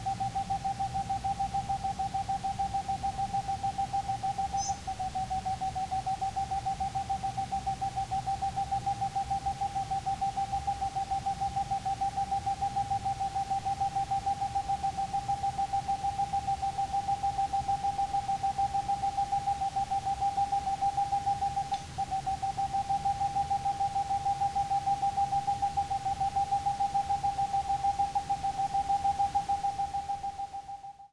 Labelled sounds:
Boreal Owl (Aegolius funereus)